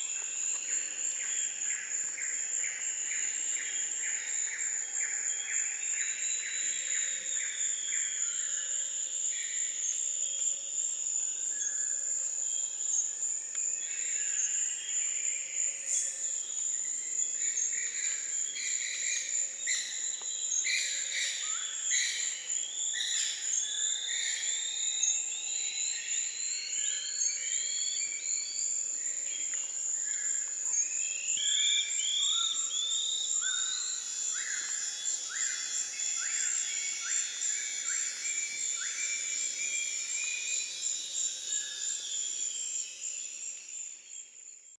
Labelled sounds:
Xingu Scale-backed Antbird (Willisornis vidua)
- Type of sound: song